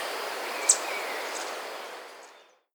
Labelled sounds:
Blackburnian Warbler (Setophaga fusca)
- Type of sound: call
- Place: Ukuku Rural Lodge, Juntas, Ibague, Tolima, Colombia @ (4.5585, -75.3275), Colombia
- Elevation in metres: 1900
- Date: 2020-02-17 09:30